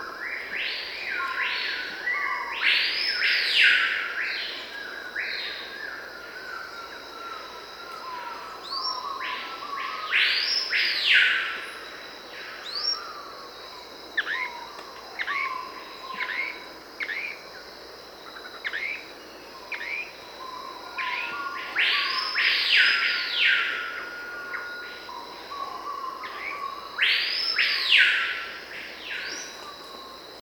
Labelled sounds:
Opal-crowned Manakin (Lepidothrix iris)